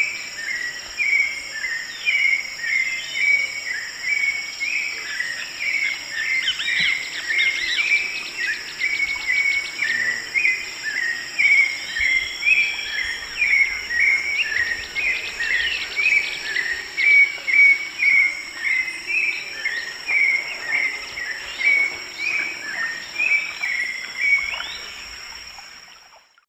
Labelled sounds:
Hauxwell's Thrush (Turdus hauxwelli)
- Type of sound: song